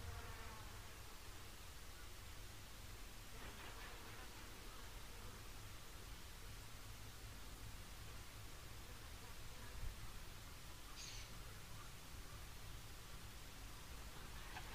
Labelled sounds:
Lesser Kestrel (Falco naumanni)